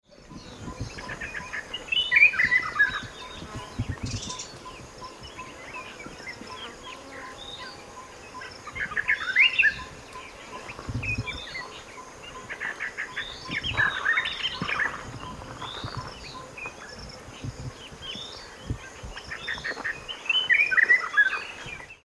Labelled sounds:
Little Greenbul (Eurillas virens)
- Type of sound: song
- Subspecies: virens
- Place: Nandi County, Kenya
- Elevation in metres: 1500
- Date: 2016-10-27 10:00